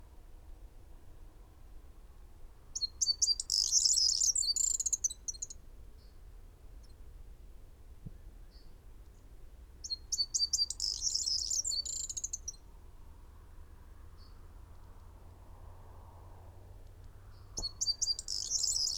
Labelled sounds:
Corn Bunting (Emberiza calandra)
- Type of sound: song
- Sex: male
- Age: adult
- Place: Ryedale District, (near West Lutton), North Yorkshire, England, United Kingdom
- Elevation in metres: 90
- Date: 2021-04-19 07:26